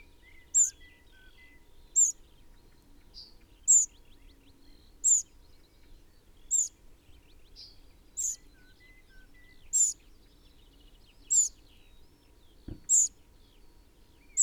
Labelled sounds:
Eurasian Wren (Troglodytes troglodytes)